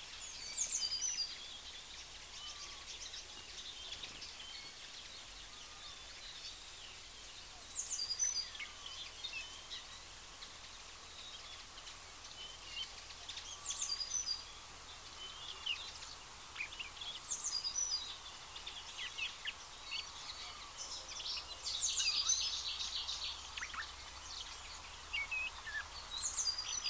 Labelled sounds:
Common Linnet (Linaria cannabina)